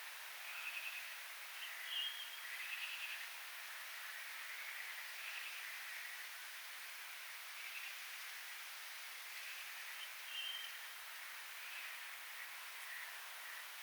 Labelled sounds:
Water Rail (Rallus aquaticus)
- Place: Bodegraven, Bodegraven-Reeuwijk, Zuid-Holland, Netherlands
- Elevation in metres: 0
- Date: 2019-06-24 03:23